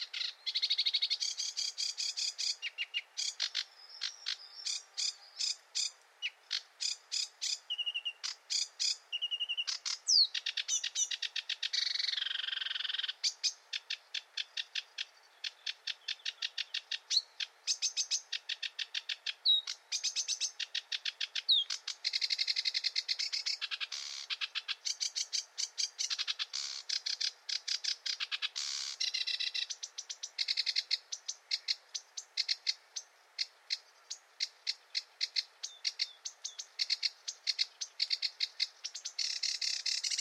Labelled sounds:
Sedge Warbler (Acrocephalus schoenobaenus)
- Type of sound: song